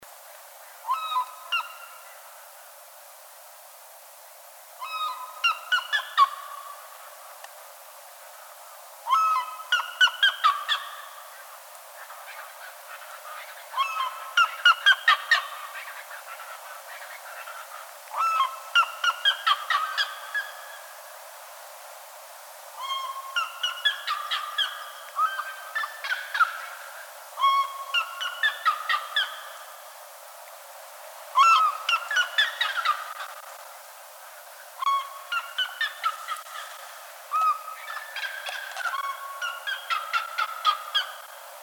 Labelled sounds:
Black-legged Seriema (Chunga burmeisteri)
- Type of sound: song
- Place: Agua Blanca, Santa Cruz, Bolivia
- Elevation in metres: 500
- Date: 2001-09-25 05:30
- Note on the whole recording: Natural duet from unseen birds at dawn in low-shrub chaco. It seemed that the birds were turning or moving as they sang as their voices waxed and waned during the cut. Some unfortunate handling noise on mic. Overcast and remarkably cool weather